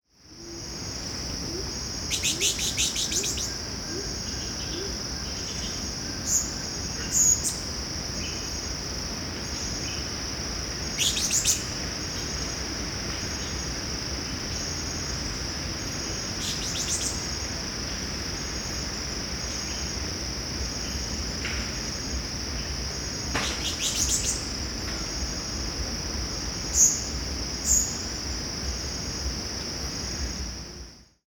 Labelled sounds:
Black Berrypecker (Melanocharis nigra)
- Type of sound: call
- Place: Kota Waisai, Kabupaten Raja Ampat, Papua Barat, Indonesia
- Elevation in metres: 30
- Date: 2019-08-27 07:00